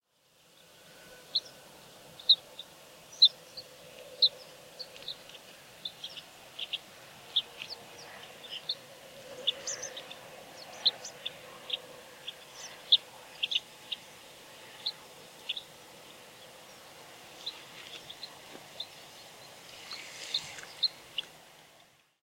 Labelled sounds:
Ortolan Bunting (Emberiza hortulana)
- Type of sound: flight call
- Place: Strenzfeld, Salzlandkreis, Sachsen-Anhalt, Germany
- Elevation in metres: 80
- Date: 2016-09-03 07:04
- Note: at least 3 birds migrating in flock